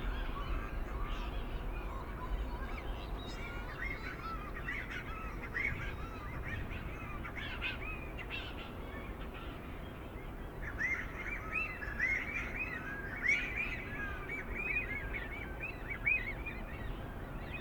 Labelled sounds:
Boyd's Shearwater (Puffinus boydi)